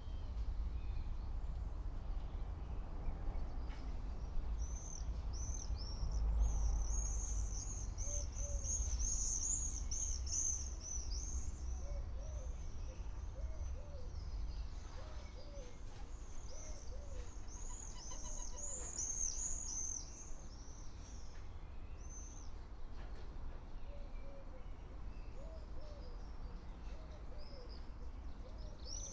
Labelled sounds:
Common Swift (Apus apus)
- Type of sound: flight call